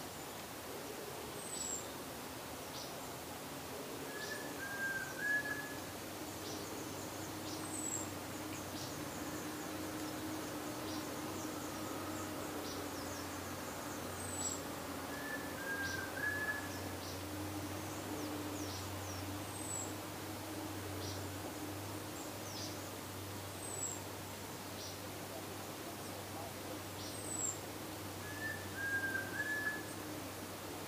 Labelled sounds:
Chestnut-crowned Antpitta (Grallaria ruficapilla)
- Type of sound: song